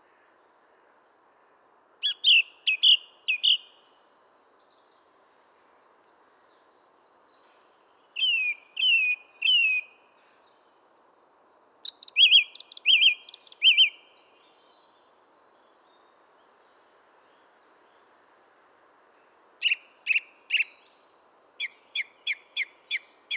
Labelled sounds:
Song Thrush (Turdus philomelos)
- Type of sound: song